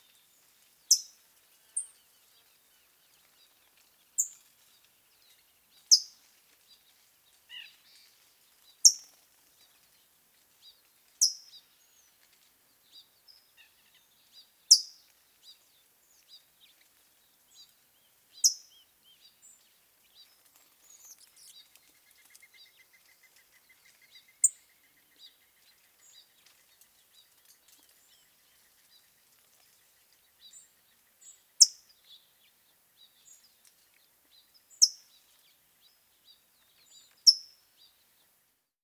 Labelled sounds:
California Towhee (Melozone crissalis)
- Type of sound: call